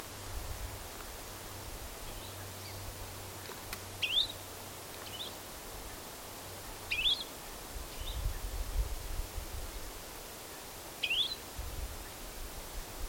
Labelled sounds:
Palila (Loxioides bailleui)
- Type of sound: call, song
- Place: Pu'u La'au Sandalwood Exclosure, Hawaii County, Hawaii, United States
- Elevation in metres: 2200
- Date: 2009-12-31 17:04
- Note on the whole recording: A pair of Palila at Pu'u La'au Sandalwood Exclosure. Also loud in the foreground is Hawai'i 'Amakihi. Sony PCM-M10, internal microphones, converted from WAV with Audacity, high pass filtered (settings 1kHz, 6dB)